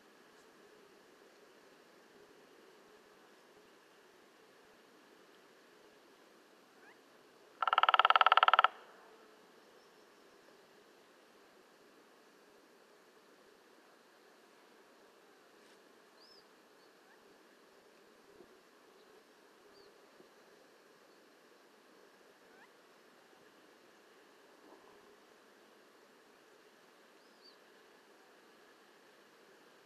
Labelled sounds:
Nuttall's Woodpecker (Dryobates nuttallii)